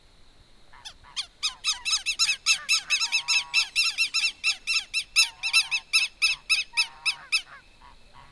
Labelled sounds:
Southern Lapwing (Vanellus chilensis)
- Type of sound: call
- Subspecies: lampronotus
- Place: Brejal, Bananal, São Paulo, Brazil
- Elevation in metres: 1200
- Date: 2016-07-23 17:00